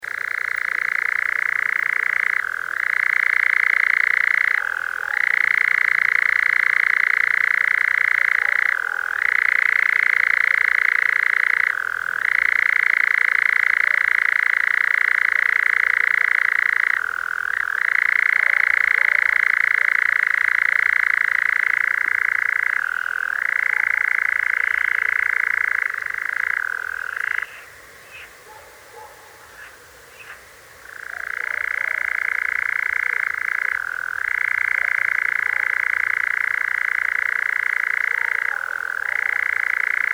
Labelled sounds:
European Nightjar (Caprimulgus europaeus)
- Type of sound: song
- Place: Goirle, Goirle, Noord-Brabant, Netherlands
- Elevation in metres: 20
- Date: 2019-06-23 23:00